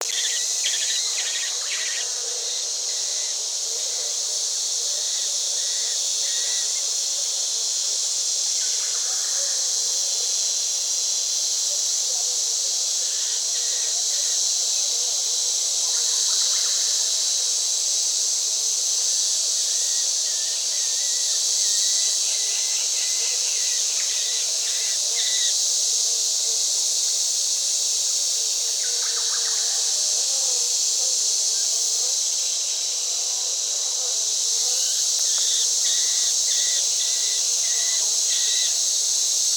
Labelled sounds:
Taita Falcon (Falco fasciinucha)
- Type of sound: call
- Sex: female
- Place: Mbatamila, Mecula, Niassa, Mozambique
- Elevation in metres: 600
- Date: 2016-12-09 07:55
- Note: Two birds flying along a cliff face and landing on small ledges. There was a lot of this calling going on between two birds but too much background sound from cicadas to get a good recording